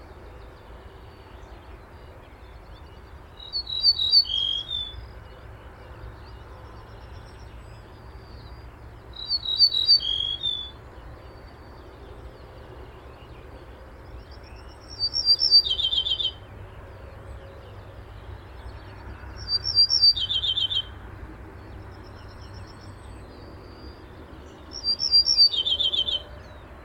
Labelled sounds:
Ortolan Bunting (Emberiza hortulana)
- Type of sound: song